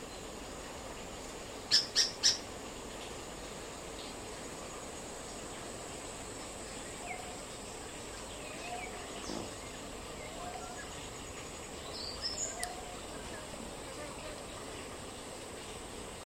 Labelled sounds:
Mistletoebird (Dicaeum hirundinaceum)
- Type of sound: call
- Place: Cassowary House, Kuranda, Queensland, Australia
- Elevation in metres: 360
- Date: 2013-12-24 16:00
- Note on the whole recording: Scolding typical Flowerpecker-type calls from a Mistletoebird in the garden